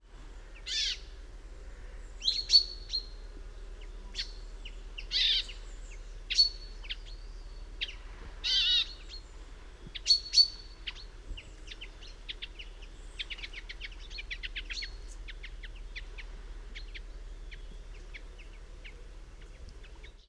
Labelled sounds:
Brambling (Fringilla montifringilla)
- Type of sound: call, flight call
- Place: Sönnerstgrundet, Umeå, Västerbottens län, Sweden
- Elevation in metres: 0
- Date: 2018-07-09 06:00